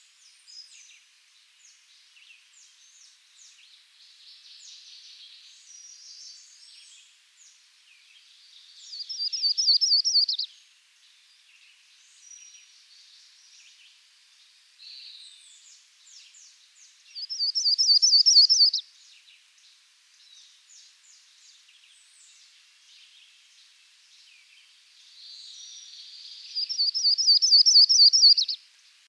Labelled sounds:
Myrtle Warbler (Setophaga coronata)
- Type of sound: song